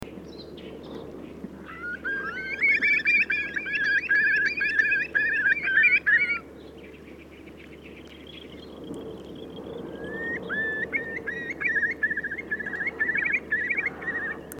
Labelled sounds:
Eurasian Curlew (Numenius arquata)
- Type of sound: song
- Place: Barr al Hikman: Filim, Oman
- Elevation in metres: 0
- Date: 2010-02-06 08:00
- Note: Birds seen